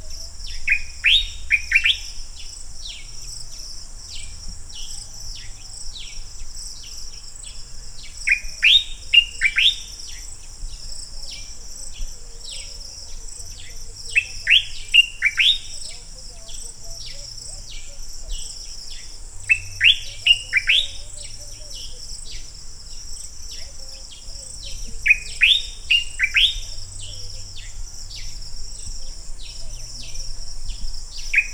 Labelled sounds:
Common Bulbul (Pycnonotus barbatus)
- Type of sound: song